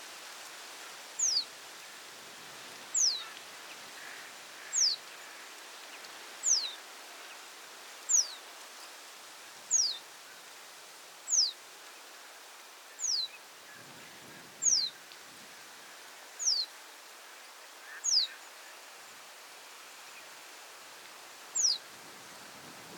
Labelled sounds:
Common Reed Bunting (Emberiza schoeniclus)
- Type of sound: call
- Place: Sainte-Marie-du-Mont, Manche, Normandie, France
- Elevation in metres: 0
- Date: 2021-11-12 11:00